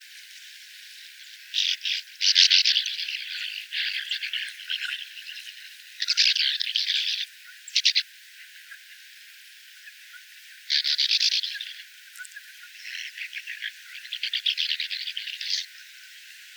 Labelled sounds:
Sand Martin (Riparia riparia)
- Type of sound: flight call
- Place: Braccagni, Grosseto, Italy
- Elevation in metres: 10
- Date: 2014-04-04 17:30